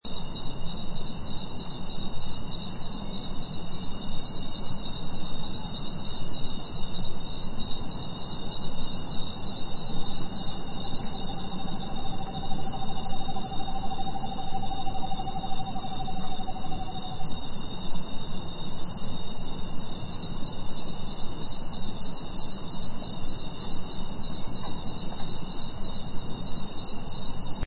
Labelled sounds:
Black-capped Screech Owl (Megascops atricapilla)
- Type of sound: song
- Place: Iguazú, Misiones, Argentina
- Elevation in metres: 280
- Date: 2020-04-01 23:00